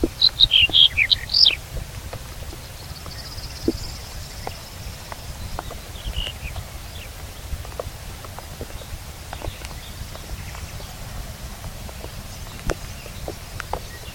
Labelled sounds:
Black-headed Bunting (Emberiza melanocephala)
- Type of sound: song